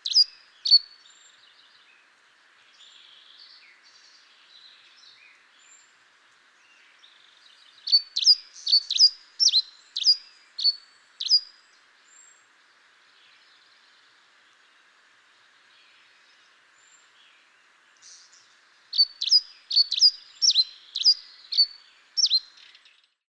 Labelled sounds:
Patagonian Sierra Finch (Phrygilus patagonicus)